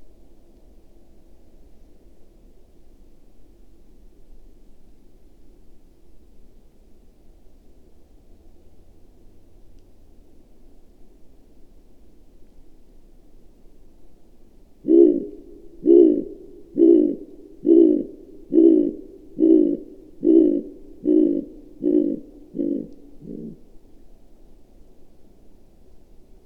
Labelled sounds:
Great Grey Owl (Strix nebulosa)
- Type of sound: song